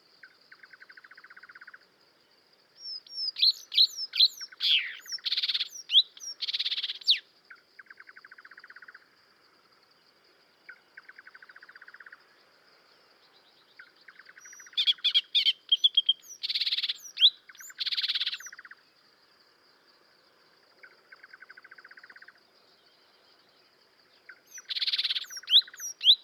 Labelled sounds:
Littoral Rock Thrush (Monticola imerina)
- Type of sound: song